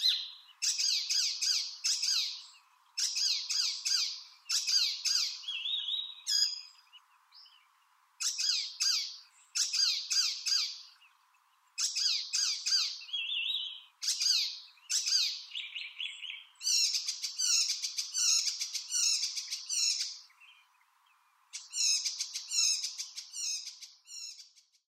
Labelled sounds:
Icterine Warbler (Hippolais icterina)
- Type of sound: song